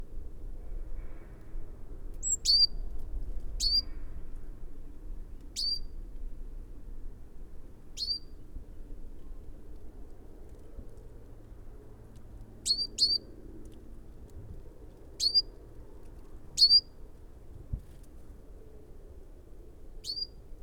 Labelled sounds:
Great Tit (Parus major)
- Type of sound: call
- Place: Ryedale District (near Helperthorpe), North Yorkshire, England, United Kingdom
- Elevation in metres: 80
- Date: 2017-02-14 09:17